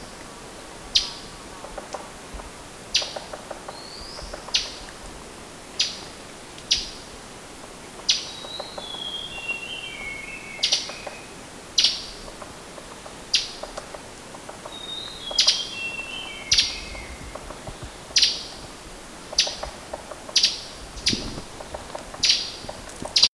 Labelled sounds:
Evergreen Forest Warbler (Bradypterus lopezi)
- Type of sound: call